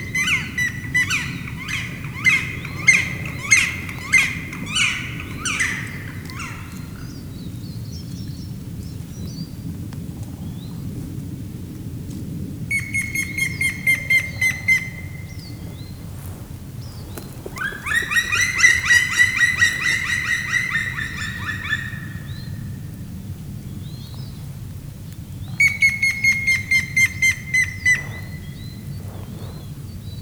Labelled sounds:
Grey-headed Woodpecker (Picus canus)
- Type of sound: song